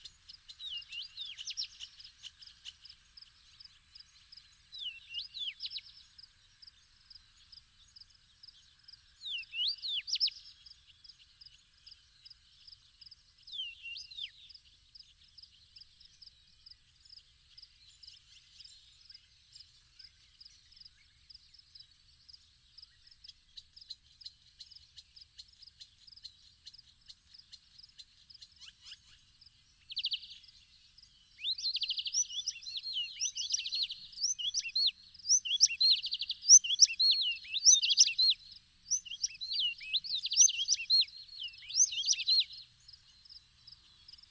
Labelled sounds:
Happy Wren (Pheugopedius felix)
- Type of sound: song
- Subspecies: sonorae
- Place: Privanzas Los Mochis Ahome, Sinaloa, Mexico
- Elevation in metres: 10
- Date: 2019-07-09 07:00